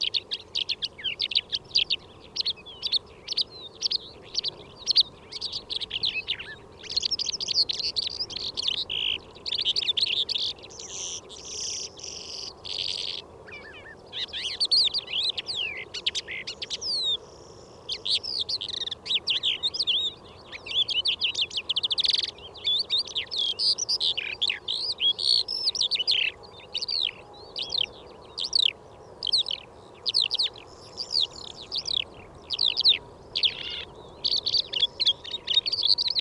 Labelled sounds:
Calandra Lark (Melanocorypha calandra)